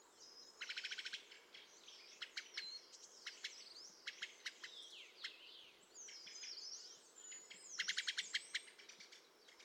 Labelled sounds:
Red-throated Thrush (Turdus ruficollis)
- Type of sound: call
- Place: Erdene, Töv, Mongolia
- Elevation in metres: 1700
- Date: 2018-06-29 06:30